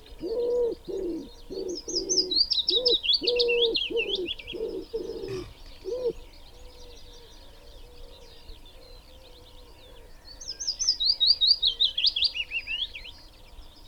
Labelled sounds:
Willow Warbler (Phylloscopus trochilus)
- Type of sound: song